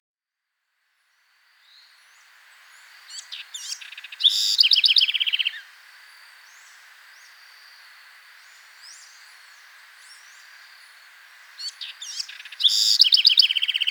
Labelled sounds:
House Wren (Troglodytes aedon)
- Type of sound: song
- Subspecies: musculus
- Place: Guarau, Peruibe, Sao Paulo, Brazil
- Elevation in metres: 10
- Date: 2020-11-06 06:56
- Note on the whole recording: Natural song very near but slightly behind eave. Hi-pass filtered. Subspecies presumed from location